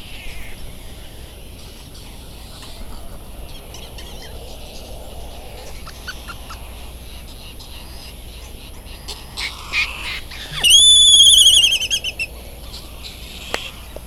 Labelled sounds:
Bonin Petrel (Pterodroma hypoleuca)